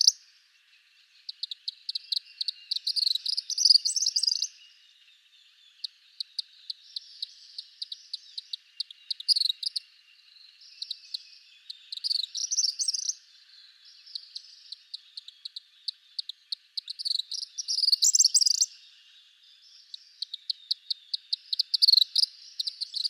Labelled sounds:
Tropical Kingbird (Tyrannus melancholicus)
- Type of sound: dawn song